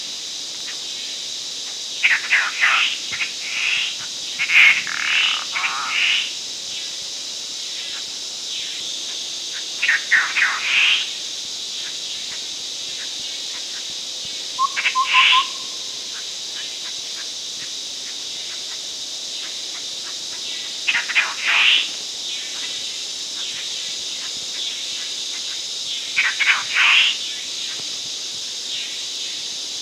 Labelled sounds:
Fluffy-backed Tit-Babbler (Macronus ptilosus)
- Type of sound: call, song
- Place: Peninsular Malaysia (near Simpang Pertang), Negeri Sembilan, Malaysia
- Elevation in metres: 110
- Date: 1984-08-03 16:00